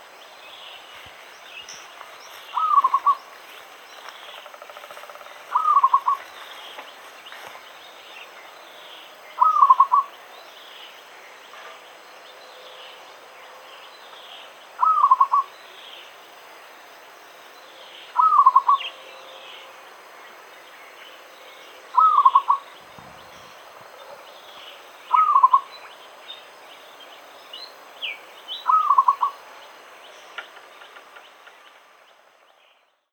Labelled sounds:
Zebra Dove (Geopelia striata)
- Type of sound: song